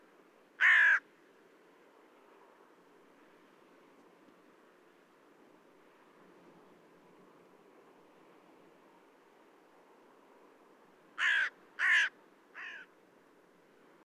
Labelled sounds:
Hooded Crow (Corvus cornix)
- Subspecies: cornix